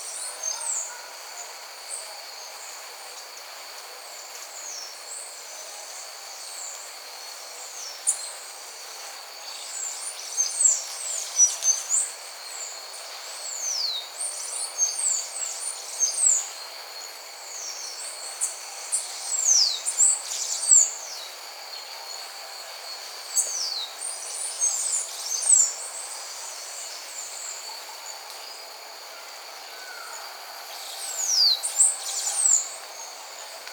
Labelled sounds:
Bananaquit (Coereba flaveola)
- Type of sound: song